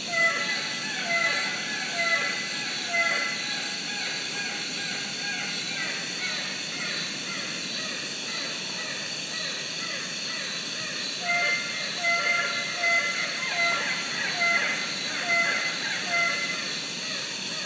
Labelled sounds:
Blue-backed Parrot (Tanygnathus sumatranus)